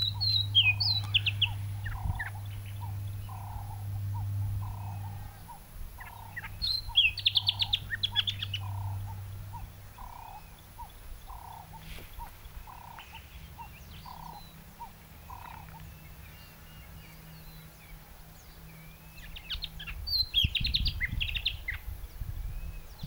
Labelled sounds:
Chestnut-vented Warbler (Curruca subcoerulea)
- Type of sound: song